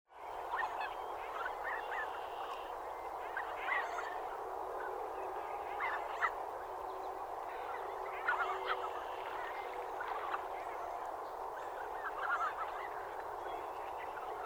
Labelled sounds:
Canvasback (Aythya valisineria)
- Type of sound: call
- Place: Taylor's Refuge, Cinnaminson, NJ, United States
- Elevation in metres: 0
- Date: 2014-03-08 08:48